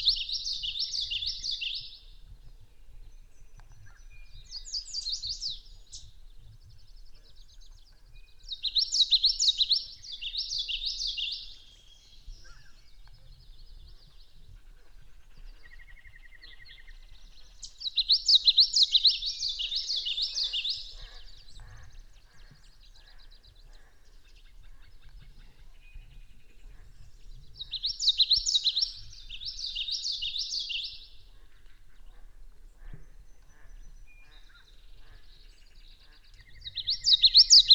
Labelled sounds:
Common Yellowthroat (Geothlypis trichas)
- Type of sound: song